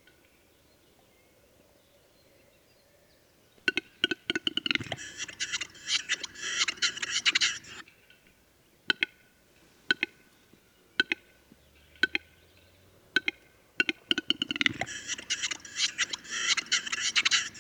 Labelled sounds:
Western Capercaillie (Tetrao urogallus)
- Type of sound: song